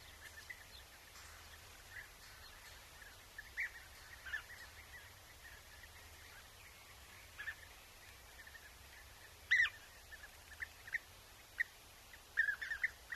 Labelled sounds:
European Bee-eater (Merops apiaster)